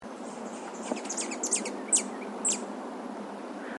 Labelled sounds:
Allen's Hummingbird (Selasphorus sasin)
- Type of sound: call
- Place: Altadena residence, Los Angeles Cty., California, United States
- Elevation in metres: 460
- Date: 2012-06-29 06:39
- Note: Short sample of agonistic twittering. Recorded in residential area with ambient street noise filtered out below 150 Hz